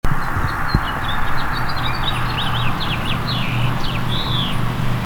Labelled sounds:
House Finch (Haemorhous mexicanus)
- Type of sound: song
- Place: South Carolina (near Greer), Greenville County, South Carolina, United States
- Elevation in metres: 260
- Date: 2017-06-01 15:00
- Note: Do you think this is an Orchard Oriole or Blue Grosbeak? It was high in a tree in an area of lake, scrub, medium, and tall trees with an open park. An Orchard Oriole has been reported there by many reliable birders over a few weeks. But I'm not sure this is an OO. Sounds a little like a BGB to me. Thanks Gary